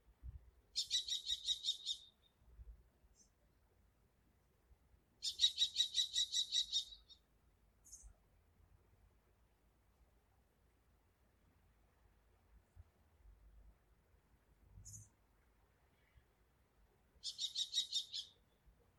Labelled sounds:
Common Kestrel (Falco tinnunculus)
- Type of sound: call
- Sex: female
- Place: Camporosso, Provincia di Imperia, Liguria, Italy
- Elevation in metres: 10
- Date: 2020-12-17 12:37